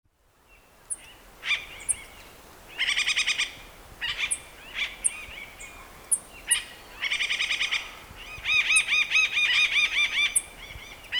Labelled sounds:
Northern Mountain Cacique (Cacicus leucoramphus)
- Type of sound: Alarm call?, song
- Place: BioAndina Reserve, Guasca, Cundinamarca, Colombia
- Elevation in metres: 2900
- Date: 2016-01-10 13:30